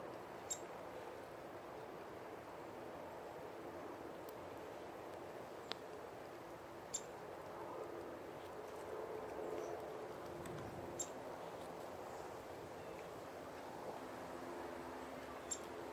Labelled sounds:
Downy Woodpecker (Dryobates pubescens)
- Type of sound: call
- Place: New York, New York County, New York, United States
- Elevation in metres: 20
- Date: 2018-12-06 15:00